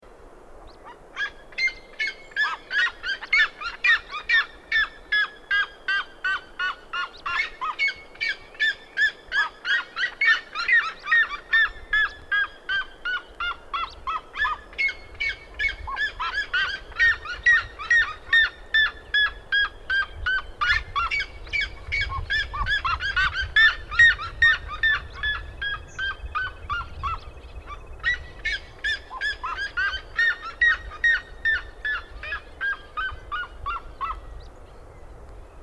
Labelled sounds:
Red-legged Seriema (Cariama cristata)
- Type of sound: song
- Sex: female, male
- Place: Três Lagoas, Mato Grosso do Sul, Brazil
- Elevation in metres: 320
- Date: 2012-08-13 06:30
- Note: FNJV 29415 - Casa da Floresta